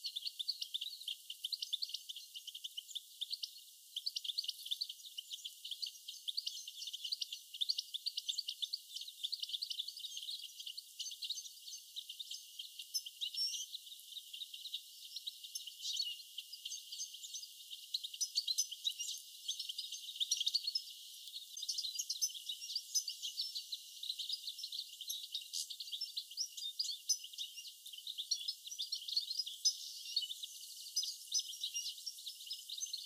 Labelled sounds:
European Goldfinch (Carduelis carduelis)